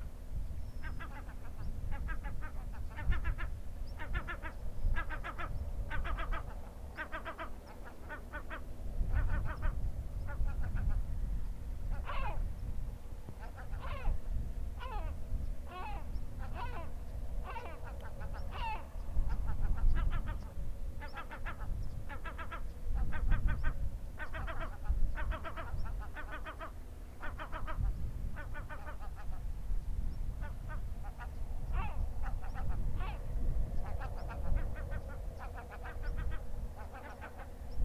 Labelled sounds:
Great Black-backed Gull (Larus marinus)
- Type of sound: alarm call